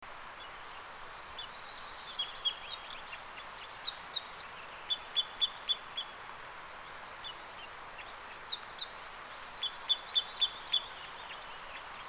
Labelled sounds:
Parrot Crossbill (Loxia pytyopsittacus)
- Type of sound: song
- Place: Kalevalsky District, Kareliya Republits, Russian Federation
- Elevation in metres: 220
- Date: 2016-07-03 05:00
- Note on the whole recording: Red male singing, accompanied by an another bird